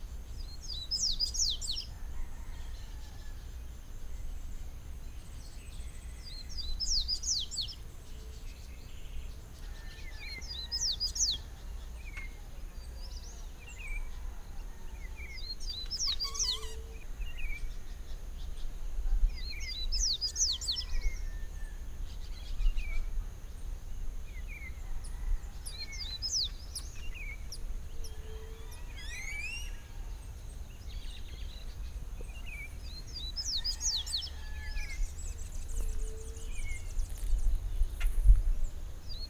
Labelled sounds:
Yellow-bellied Seedeater (Sporophila nigricollis)
- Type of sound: song
- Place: Las Lajas, Chiriqui, Panama
- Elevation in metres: 20
- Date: 2017-05-02 07:47